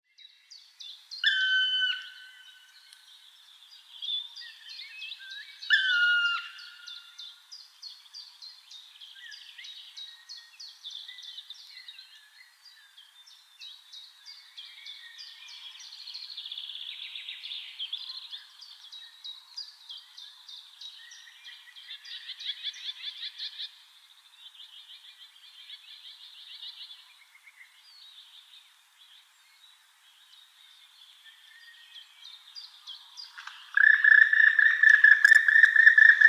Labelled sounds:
Black Woodpecker (Dryocopus martius)
- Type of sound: call
- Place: Lümanda vald, Saaremaa, Estonia
- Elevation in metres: 0
- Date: 2017-05-23 08:26